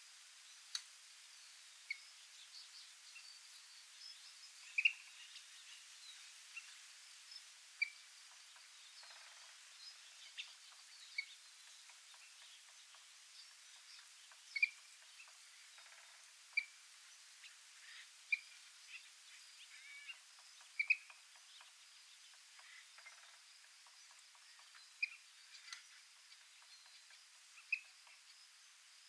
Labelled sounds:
Ash-throated Flycatcher (Myiarchus cinerascens)
- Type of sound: call